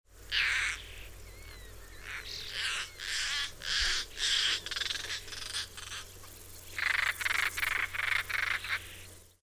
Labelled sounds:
European Roller (Coracias garrulus)
- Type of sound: alarm call, call, flight call
- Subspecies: garrulus
- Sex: female, male
- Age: juvenile
- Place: Poland
- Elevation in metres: 100
- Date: 2014-07-20 5:00
- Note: Hostile interactions among breeding pair with stranger birds